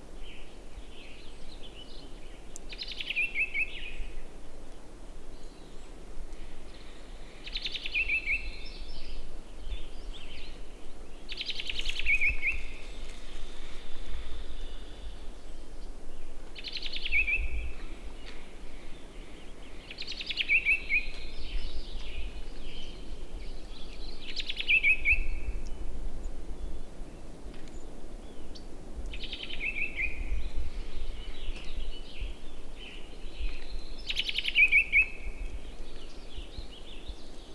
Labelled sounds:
American Robin (Turdus migratorius)
- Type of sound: call